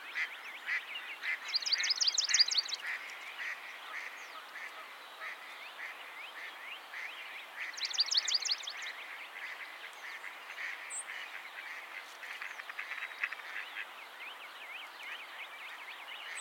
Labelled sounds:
Song Sparrow (Melospiza melodia)
- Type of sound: song